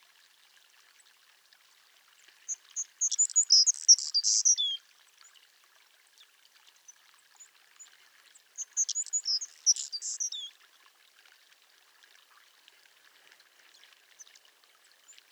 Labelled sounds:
Savannah Sparrow (Passerculus sandwichensis)
- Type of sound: song